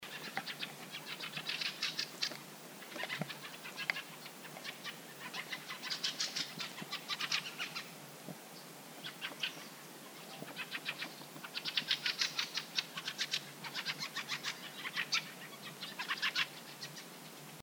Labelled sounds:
Fieldfare (Turdus pilaris)
- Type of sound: call
- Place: Aholfing, Niederbayern, Bayern, Germany
- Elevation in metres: 320
- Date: 2017-11-15
- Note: Editing: Some amplification. Equipment: Olympus WS-822 digital recorder with Audio-technica ATR 6550 shotgun